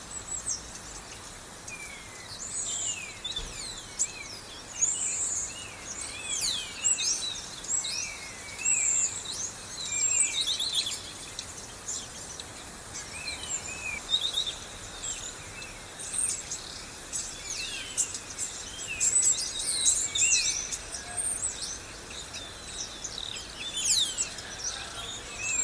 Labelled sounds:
Spotless Starling (Sturnus unicolor)
- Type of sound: song